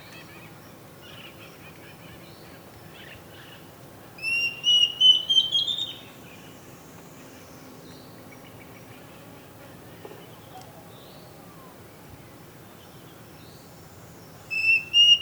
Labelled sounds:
Northern Chestnut-tailed Antbird (Sciaphylax castanea)
- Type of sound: song